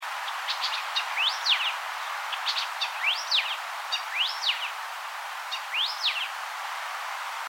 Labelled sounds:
Kauai Elepaio (Chasiempis sclateri)
- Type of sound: song?
- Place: Alaka'i Swamp trail, Kaua'i, Hawaii, United States
- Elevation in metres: 1200
- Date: 2010-06-10 11:00
- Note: I cut the hiss out of this recording with a filter